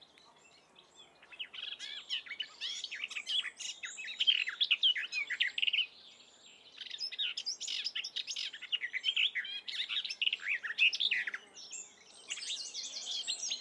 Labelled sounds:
Garden Warbler (Sylvia borin)
- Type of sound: song